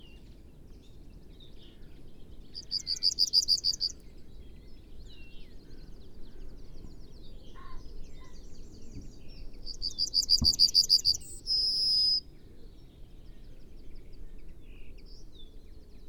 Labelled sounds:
Yellowhammer (Emberiza citrinella)
- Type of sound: song
- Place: Ryedale District (near West Lutton), North Yorkshire, England, United Kingdom
- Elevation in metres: 100
- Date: 2016-04-16 07:58